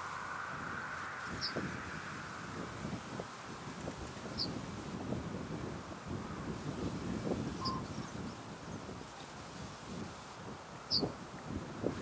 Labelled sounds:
Yellowhammer (Emberiza citrinella)
- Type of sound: call